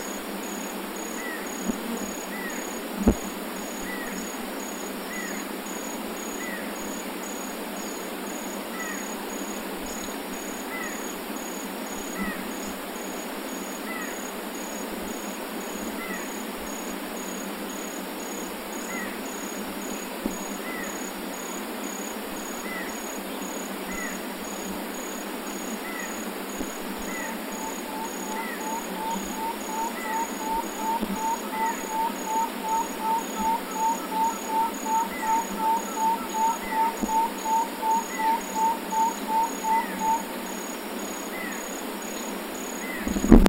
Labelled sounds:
Spotted Bamboowren (Psilorhamphus guttatus)
- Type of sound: song